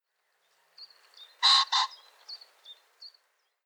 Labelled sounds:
Common Pheasant (Phasianus colchicus)
- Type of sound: call
- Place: Gelmerheide, Münster, Nordrhein-Westfalen, Germany
- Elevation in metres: 50
- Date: 2017-05-07 14:27